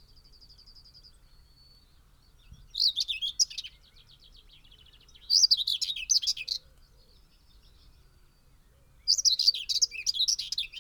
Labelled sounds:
Common Whitethroat (Curruca communis)
- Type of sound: song